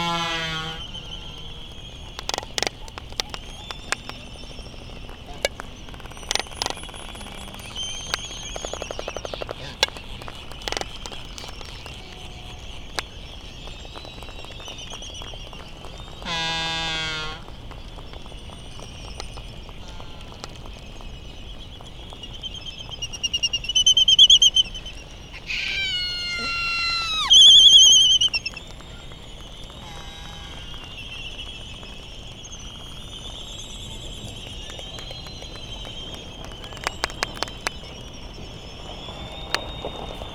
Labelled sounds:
Laysan Albatross (Phoebastria immutabilis)